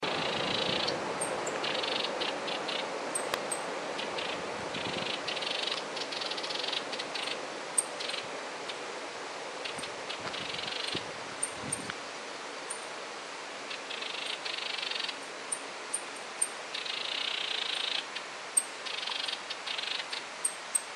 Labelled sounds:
Rusty Sparrow (Aimophila rufescens)
- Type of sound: alarm call
- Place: Tacámbaro, Michoacán, Mexico
- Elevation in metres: 1500
- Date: 2012-08-23 12:18